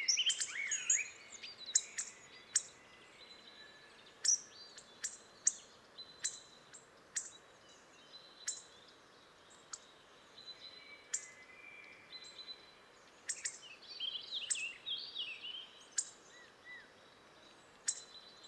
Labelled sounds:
Hawfinch (Coccothraustes coccothraustes)